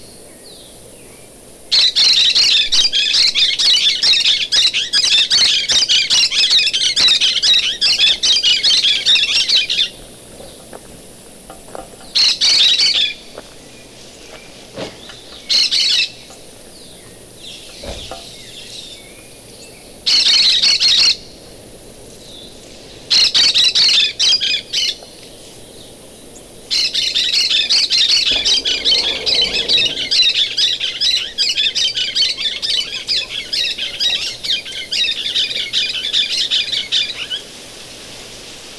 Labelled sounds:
Orange-chinned Parakeet (Brotogeris jugularis)
- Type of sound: song?